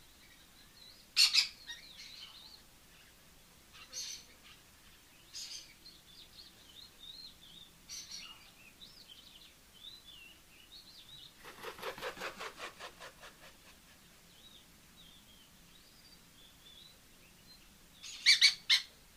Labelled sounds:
Lesser Kestrel (Falco naumanni)